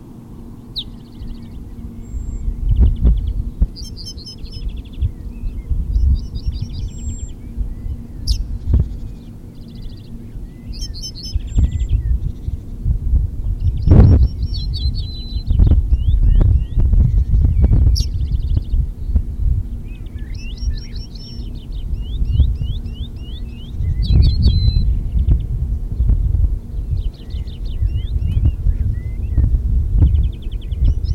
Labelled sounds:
Cretzschmar's Bunting (Emberiza caesia)